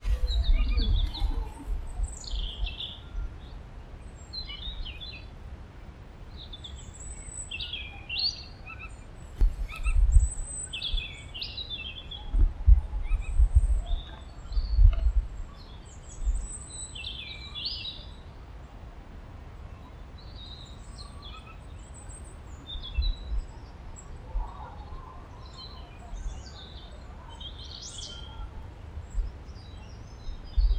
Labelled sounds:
Bar-tailed Godwit (Limosa lapponica)
- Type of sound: call
- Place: Beeley Moor, United Kingdom
- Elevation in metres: 300
- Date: 2022-09-04 08:00